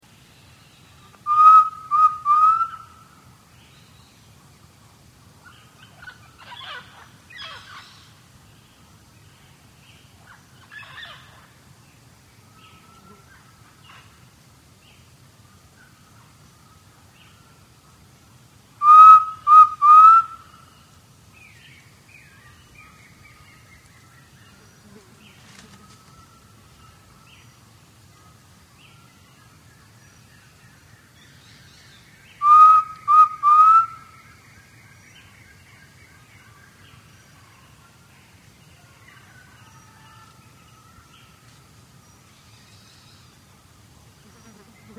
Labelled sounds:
Undulated Tinamou (Crypturellus undulatus)
- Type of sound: Song
- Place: Río Negro, Beni, Beni, Bolivia
- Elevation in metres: 150
- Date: 2001-08-26 7:53
- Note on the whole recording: Recorded from only a few meters away, without playback!